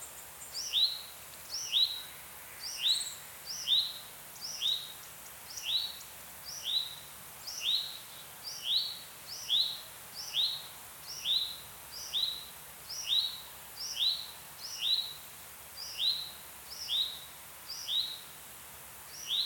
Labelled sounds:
Hutton's Vireo (Vireo huttoni)
- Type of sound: song